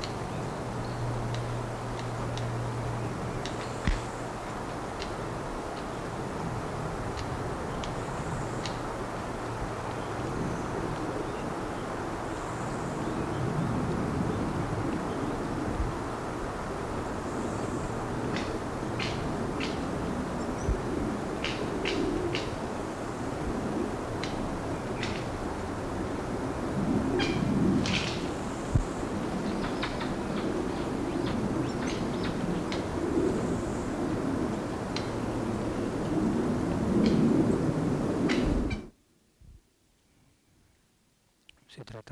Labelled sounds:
Sickle-winged Guan (Chamaepetes goudotii)